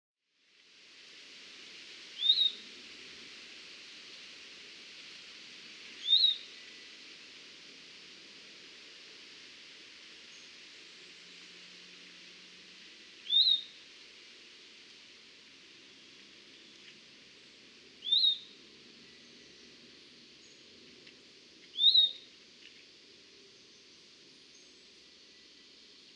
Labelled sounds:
Piratic Flycatcher (Legatus leucophaius)